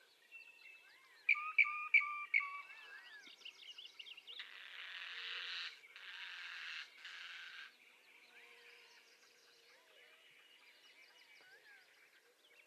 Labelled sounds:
Northern Mockingbird (Mimus polyglottos)